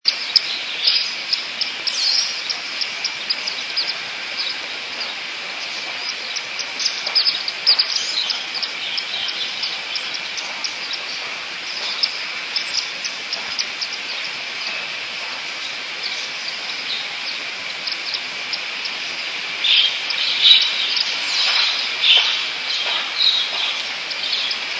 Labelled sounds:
Sick's Swift (Chaetura meridionalis)
- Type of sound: call, song
- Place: Sancho, Recife, Pernambuco, Brazil
- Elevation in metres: 50
- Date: 2006-09-13 08:10
- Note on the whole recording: Couple overflying low (approximately 20 m), among two urban buildings. they were accomplishing exhibition flights. Melopsittacus undulatus (in cage)